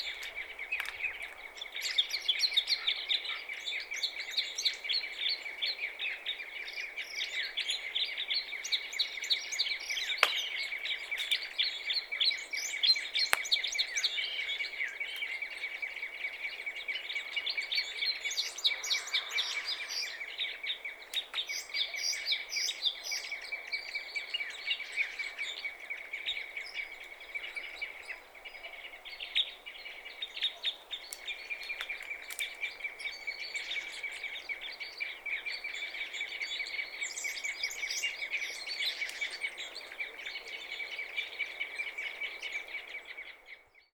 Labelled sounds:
Red Crossbill (Loxia curvirostra)